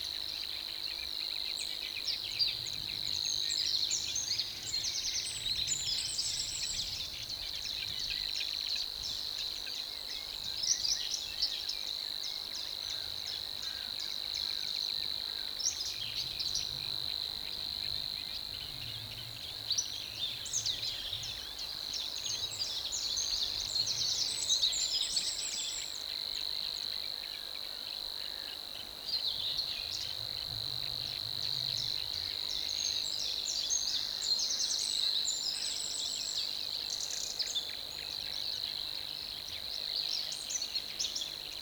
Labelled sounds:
Savi's Warbler (Locustella luscinioides)
- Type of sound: song